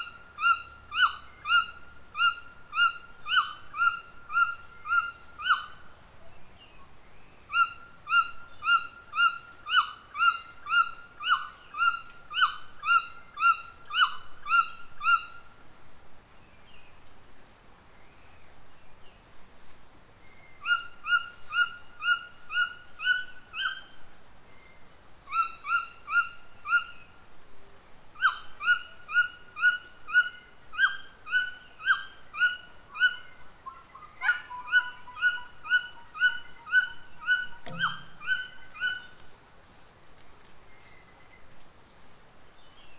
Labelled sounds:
White-throated Toucan (Ramphastos tucanus)
- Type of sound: song